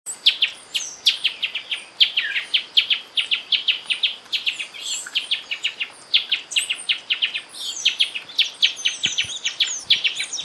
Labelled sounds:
Brazilian Tanager (Ramphocelus bresilia)
- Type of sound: song
- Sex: female
- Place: Vila residencial usina GPS Copel, Antonina, Paraná, Brazil
- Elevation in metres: 130
- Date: 2017-11-06 07:54